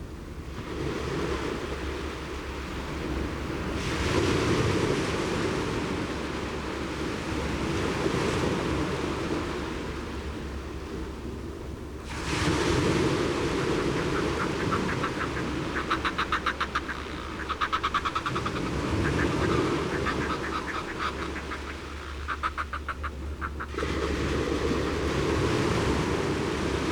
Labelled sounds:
Northern Fulmar (Fulmarus glacialis)
- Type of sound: call